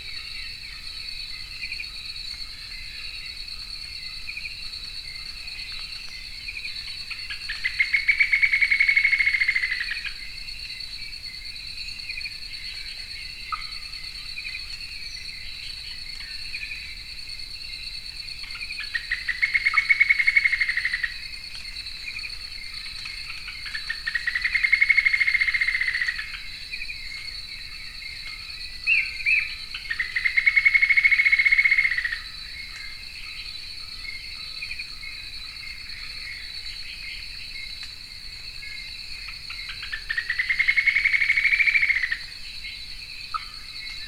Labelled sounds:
Great Xenops (Megaxenops parnaguae)